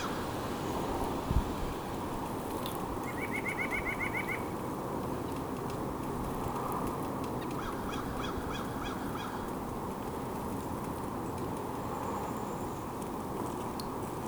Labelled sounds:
White-breasted Nuthatch (Sitta carolinensis)